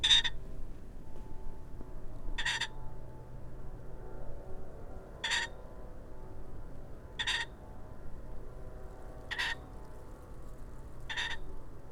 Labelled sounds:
Common Pheasant (Phasianus colchicus)
- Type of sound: call
- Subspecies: colchicus
- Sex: male
- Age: adult
- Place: Ryedale District (near Helperthorpe), North Yorkshire, England, United Kingdom
- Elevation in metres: 80
- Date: 2024-01-09 08:05